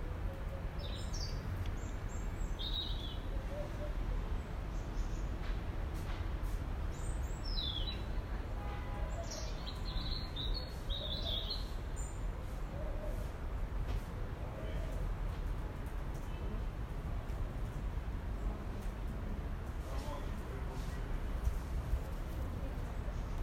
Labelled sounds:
European Robin (Erithacus rubecula)